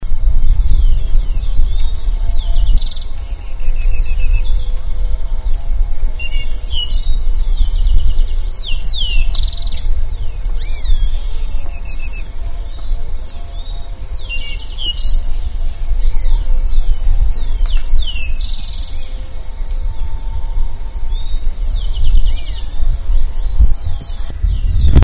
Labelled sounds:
Black-and-white Seedeater (Sporophila luctuosa)
- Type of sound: song
- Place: San Bernardo (Cundinamarca), Colombia
- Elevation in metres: 2500
- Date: 2008-08-03 07:21